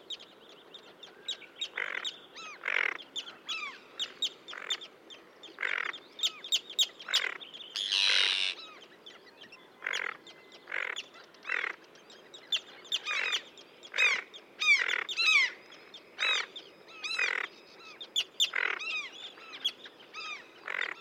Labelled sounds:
Tufted Duck (Aythya fuligula)
- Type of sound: call